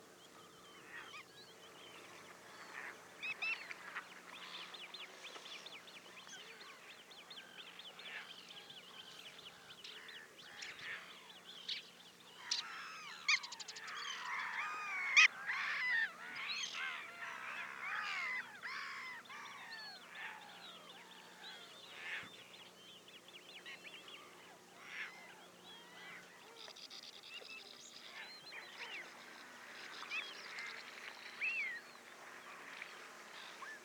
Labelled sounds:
Bar-tailed Godwit (Limosa lapponica)
- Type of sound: call
- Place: Durgun, Khovd, Mongolia
- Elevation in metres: 1200
- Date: 2022-09-03 09:00